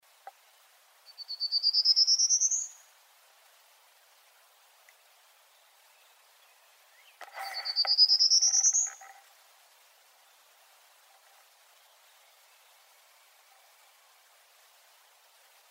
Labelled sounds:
Prairie Warbler (Setophaga discolor)
- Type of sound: song
- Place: Raven Run, Fayette County, Kentucky, United States
- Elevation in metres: 280
- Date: 2015-05-22 09:00